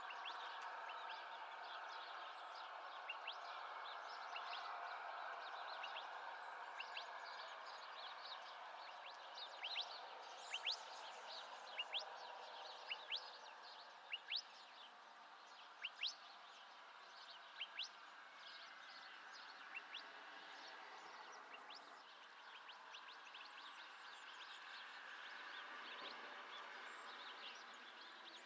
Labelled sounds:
Curve-billed Thrasher (Toxostoma curvirostre)
- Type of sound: call